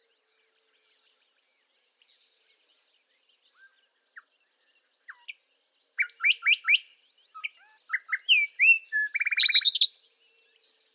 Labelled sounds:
Sinaloa Wren (Thryophilus sinaloa)
- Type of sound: song